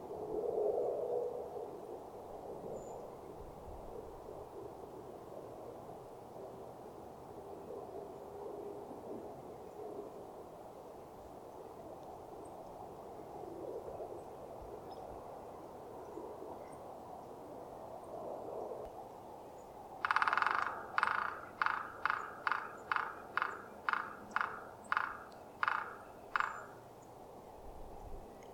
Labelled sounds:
Williamson's Sapsucker (Sphyrapicus thyroideus)
- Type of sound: drumming